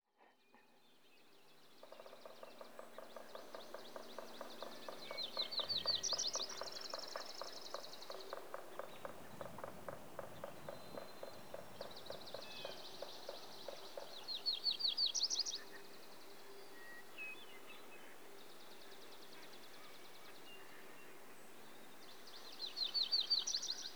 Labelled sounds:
Myrtle Warbler (Setophaga coronata)
- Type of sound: song
- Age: adult
- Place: Milburn Road, South Marsh, Prince Edward Island, Canada
- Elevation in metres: 20
- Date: 2023-05-06 05:18
- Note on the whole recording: SNR:51 dB(ISO/ITU) Quality a